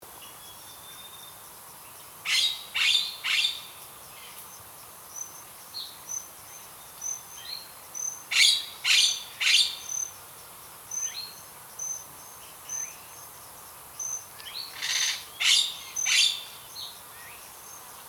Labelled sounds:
Blue-headed Parrot (Pionus menstruus)
- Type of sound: call
- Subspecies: rubrigularis
- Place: Colibri Trail, Rio Ayampe Reserve, Manabí Province, Ecuador
- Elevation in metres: 30
- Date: 2022-01-15 11:30